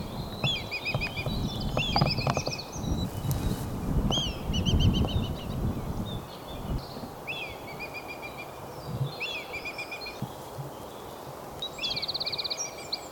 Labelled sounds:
Black Kite (Milvus migrans)
- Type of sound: call
- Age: adult
- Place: Décines-Charpieu, Rhône, Auvergne-Rhône-Alpes, France
- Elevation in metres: 180
- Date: 2021-03-13 08:00